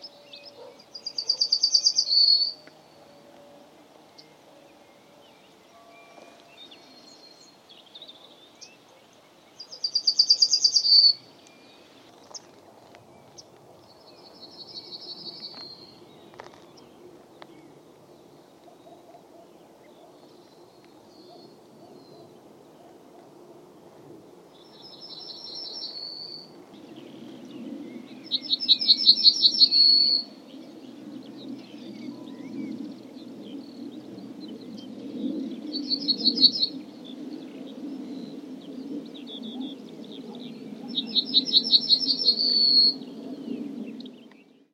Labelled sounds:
Yellowhammer (Emberiza citrinella)